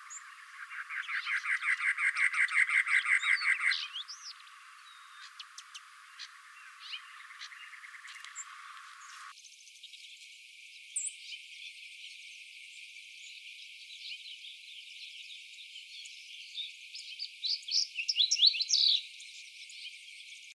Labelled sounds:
Slate-colored Fox Sparrow (Passerella schistacea)
- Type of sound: song